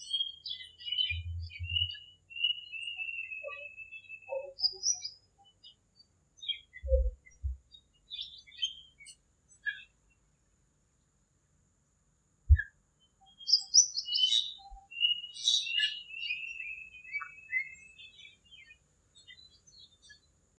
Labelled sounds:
Plaintive Cuckoo (Cacomantis merulinus)
- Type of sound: song
- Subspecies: threnodes
- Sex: male
- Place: Stapok area of Batu Kawa, Bahagian Kuching, Sarawak, Malaysia
- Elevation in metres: 20
- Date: 2018-09-23 07:23
- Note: This bird was well concealed among some roadside trees. However nearby was a group of mynas. This recording was edited using Audacity: it was amplified and noise reduction had been carried out. Same bird as XC435907